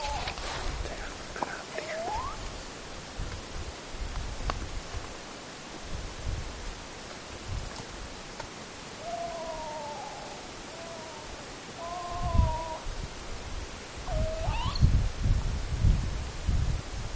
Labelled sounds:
Zino's Petrel (Pterodroma madeira)
- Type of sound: song
- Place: Madeira, Portugal
- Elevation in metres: 1700
- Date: 2015-06-27 23:22